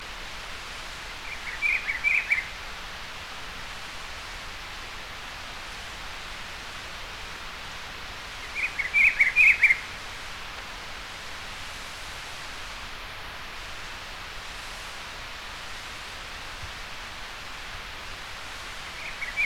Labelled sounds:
Rufous-browed Peppershrike (Cyclarhis gujanensis)
- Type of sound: song
- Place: Algulhas Negras road, Rio de Janeiro, Brazil
- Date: 2004-07-30 15:00
- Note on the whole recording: ID certainty 100%. (Archiv. tape 328 side A track 15 seq. A)